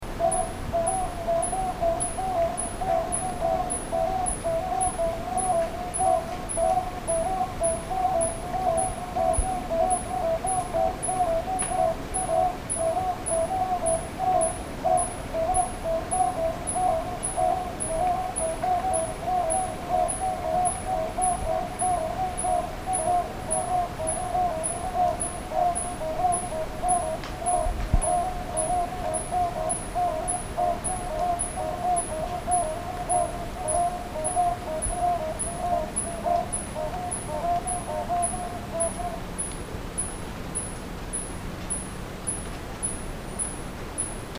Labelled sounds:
Toucan Barbet (Semnornis ramphastinus)
- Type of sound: song
- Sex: female, male
- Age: adult
- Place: Mashpi Road, Pichincha, Ecuador
- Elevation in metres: 1400
- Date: 2020-02-13 09:00